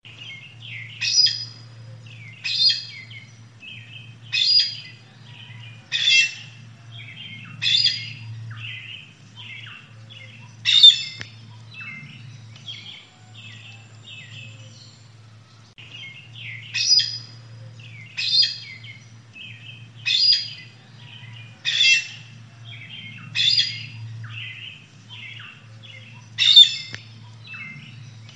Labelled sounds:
Chestnut-eared Aracari (Pteroglossus castanotis)
- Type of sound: call
- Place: Finca San Jorge, Morelia/Caquetá, Colombia
- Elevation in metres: 240
- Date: 2020-03-13 10:00